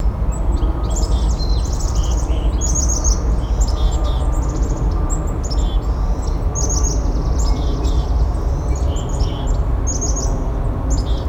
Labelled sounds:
Black-capped Chickadee (Poecile atricapillus)
- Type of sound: call
- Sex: female, male
- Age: adult
- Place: Seattle, King County, Washington, United States
- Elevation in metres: 10
- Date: 2020-03-18 08:21
- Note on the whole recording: Recorded with Voice Record Pro on iPhone7, normalized to -3dB and converted to mp3. Beginning and end trimmed to remove noises by the recordist but otherwise no modifications. There were at least three BCCH interacting quite actively in the leaves of a stand of ash trees. I was most intrigued by the old-fashioned telephone ringing sounds the bird(s) were making, which can be heard at about 0:13 and 0:47